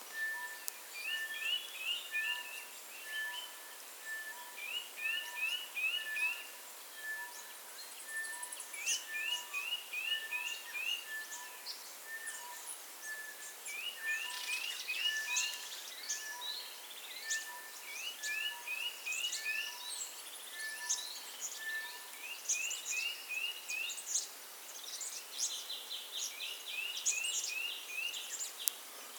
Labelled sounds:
Black-collared Apalis (Oreolais pulcher)
- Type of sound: song
- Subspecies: pulcher
- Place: Castle Forest Lodge, Mount Kenya Forest, Kirinyaga County, Kenya
- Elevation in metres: 2100
- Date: 2024-02-07 14:57
- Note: Bird singing in low bushes at the edge of montane forest. Recording amplified and high pass filter applied using Audacity